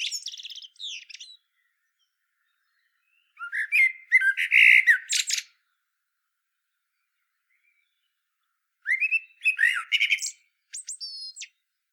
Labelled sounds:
Common Blackbird (Turdus merula)
- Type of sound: song